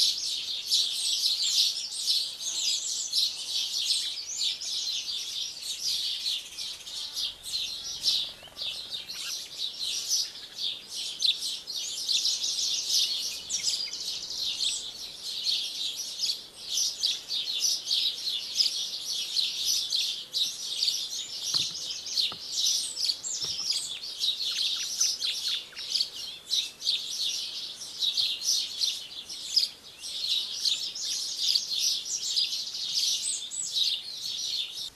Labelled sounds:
House Sparrow (Passer domesticus)